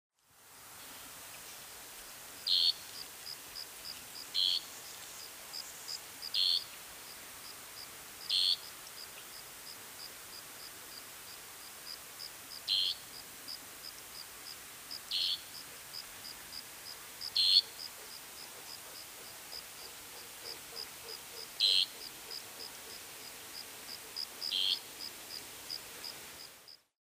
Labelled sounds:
Loggerhead Shrike (Lanius ludovicianus)
- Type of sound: call
- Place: Scorpion Canyon, Santa Cruz Island, CA, United States
- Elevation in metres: 50
- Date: 2017-01-31 13:59
- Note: I saw a Loggerhead Shrike not long before recording this